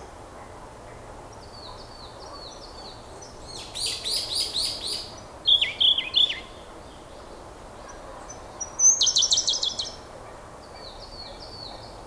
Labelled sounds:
Siberian Blue Robin (Larvivora cyane)
- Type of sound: song